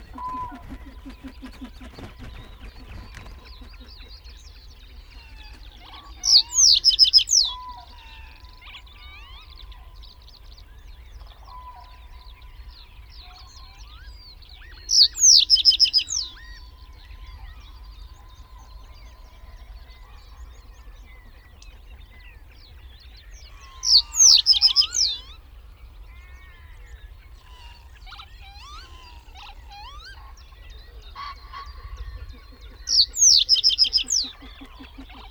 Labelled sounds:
Common Reed Bunting (Emberiza schoeniclus)
- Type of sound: song